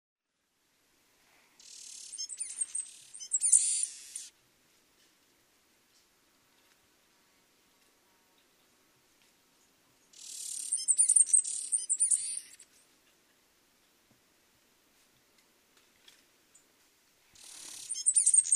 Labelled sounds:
Slaty Finch (Haplospiza rustica)
- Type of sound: song
- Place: Páramo de Sabana Rubia, Perija, Cesar, Colombia
- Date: 2021-11-11 05:45